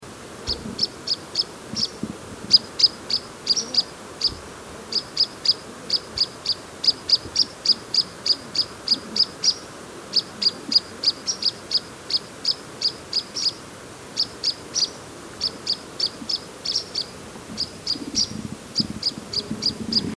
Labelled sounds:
Fire-tailed Sunbird (Aethopyga ignicauda)
- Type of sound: call
- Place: Sela pass area, Arrunachal Pradesh, India
- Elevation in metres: 4000
- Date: 2019-04-25 06:30